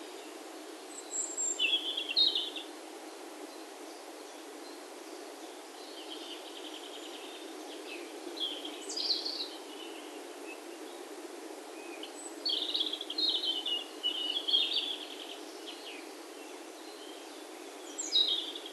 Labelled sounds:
European Robin (Erithacus rubecula)
- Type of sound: song